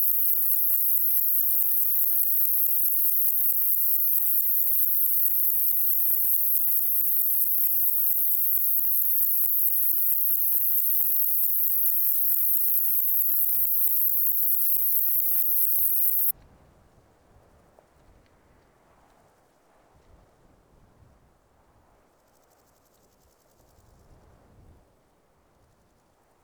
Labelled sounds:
Fat-bellied Saddle Bush-cricket (Pycnogaster jugicola)